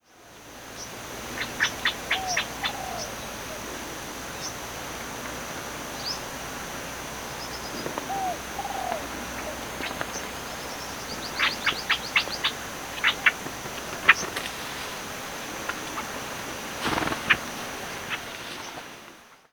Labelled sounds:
Streak-eared Bulbul (Pycnonotus conradi)
- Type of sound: call
- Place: Nam Kham Nature Reserve, Chiang Saen District, Chiang Rai, Thailand
- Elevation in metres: 360
- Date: 2023-03-04 13:20